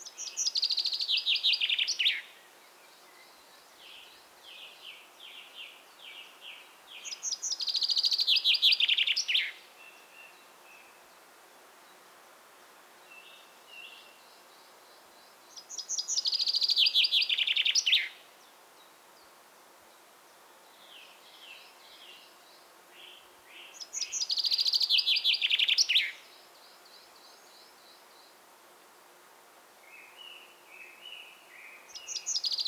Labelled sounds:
Common Chaffinch (Fringilla coelebs)
- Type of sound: song